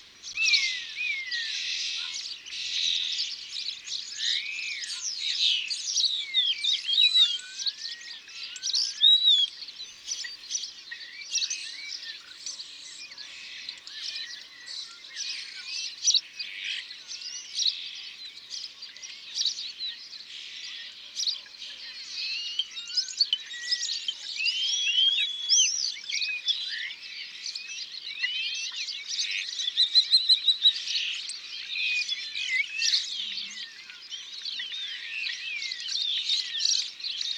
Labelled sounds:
Spotless Starling (Sturnus unicolor)